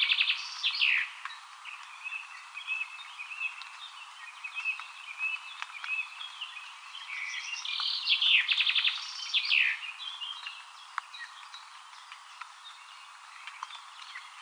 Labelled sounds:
Common Chaffinch (Fringilla coelebs)
- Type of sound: song